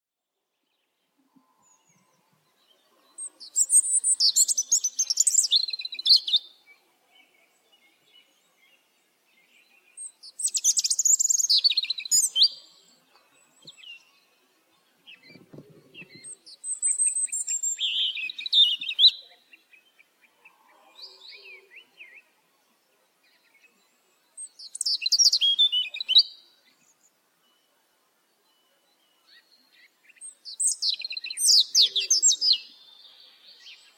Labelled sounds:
European Robin (Erithacus rubecula)
- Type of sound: song
- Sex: male
- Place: Gmina Kłaj, Wieliczka County, Lesser Poland Voivodeship, Poland
- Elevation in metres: 200
- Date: 2014-03-23 07:00